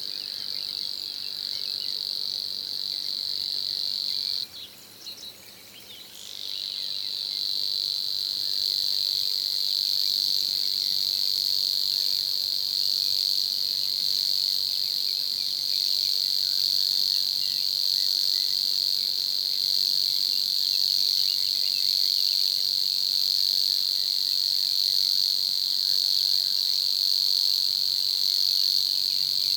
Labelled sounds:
Savi's Warbler (Locustella luscinioides)